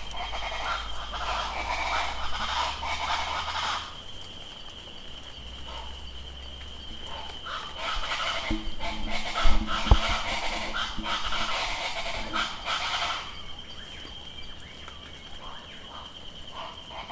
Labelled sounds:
Colombian Chachalaca (Ortalis columbiana)
- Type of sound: song